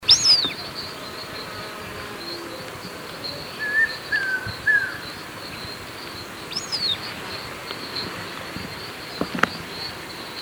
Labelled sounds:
White-rumped Hawk (Parabuteo leucorrhous)
- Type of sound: call
- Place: Loja: Bosque de Hanne, 2 km WSW Utuana, Ecuador
- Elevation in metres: 2550
- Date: 1999-02-13 10:45